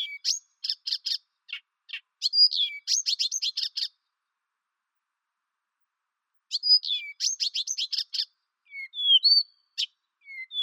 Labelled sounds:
Blyth's Reed Warbler (Acrocephalus dumetorum)
- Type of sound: song